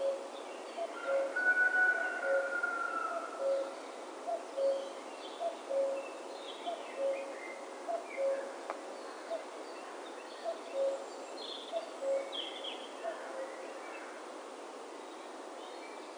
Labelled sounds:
Common Cuckoo (Cuculus canorus)
- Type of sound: song